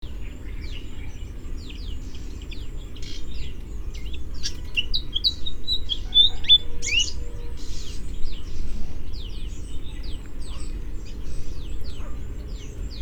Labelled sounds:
White-spotted Fantail (Rhipidura albogularis)
- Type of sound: song
- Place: Pilerne, Goa, India
- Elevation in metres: 50
- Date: 2013-11-20 07:30